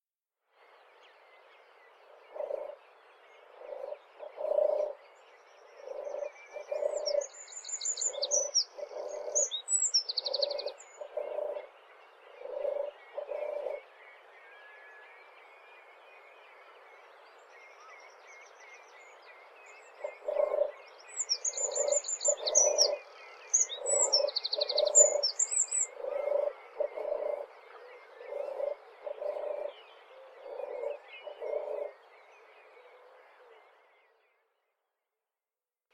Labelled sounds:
European Turtle Dove (Streptopelia turtur)
- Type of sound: song
- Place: Cherwell (near Oddington), Oxfordshire, England, United Kingdom
- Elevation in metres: 60
- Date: 2014-06-07 06:00